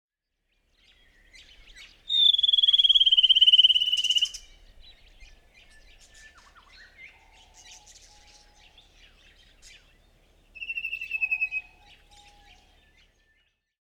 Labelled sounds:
Rufous Songlark (Cincloramphus mathewsi)
- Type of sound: song
- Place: Murrawombie, Bogan Shire Council, New South Wales, Australia
- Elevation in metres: 160
- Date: 2020-09-01 08:00